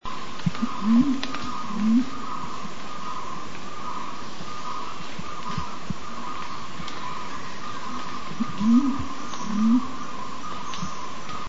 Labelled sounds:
Mountain Imperial Pigeon (Ducula badia)
- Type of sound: song
- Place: Khao Yai National Park, Nakhon Ratchasima, Thailand